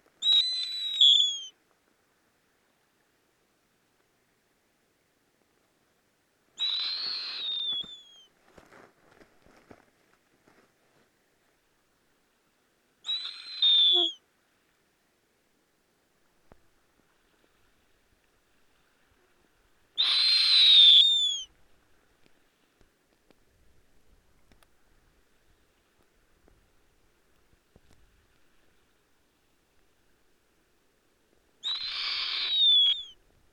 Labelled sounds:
Snowy Owl (Bubo scandiacus)